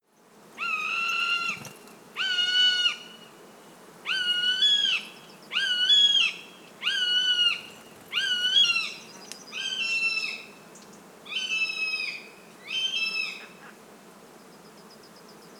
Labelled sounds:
Common Buzzard (Buteo buteo)
- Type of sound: begging call
- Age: juvenile
- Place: Mélagues, Aveyron, Occitanie, France
- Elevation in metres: 900
- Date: 2020-07-19 07:15
- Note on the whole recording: Same bird as XC579720, XC579874 and XC579877